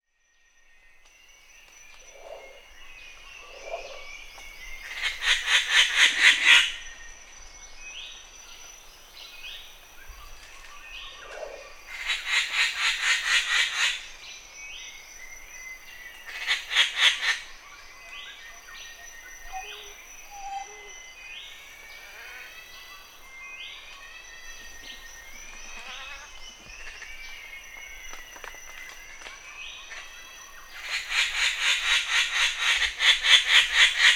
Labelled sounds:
Bornean Black Magpie (Platysmurus aterrimus)
- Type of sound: call, song
- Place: SAFE project, Sabah, Borneo, Malaysia
- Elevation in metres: 400